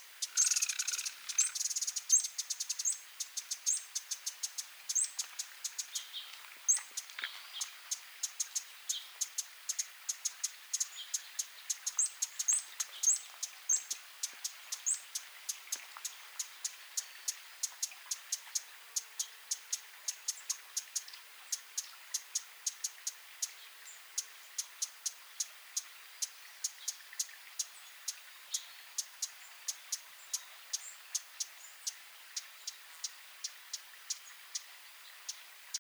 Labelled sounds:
Broad-billed Hummingbird (Cynanthus latirostris)
- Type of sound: call